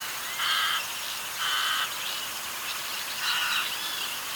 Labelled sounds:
Snowy Egret (Egretta thula)
- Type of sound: song
- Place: Imbituba, Imbituba, Santa Catarina, Brazil
- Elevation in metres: 0
- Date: 2013-12-31 11:49